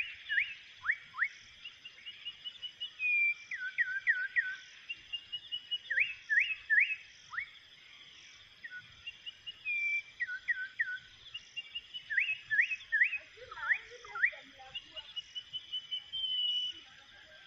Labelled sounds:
Rüppell's Robin-Chat (Cossypha semirufa)
- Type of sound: imitation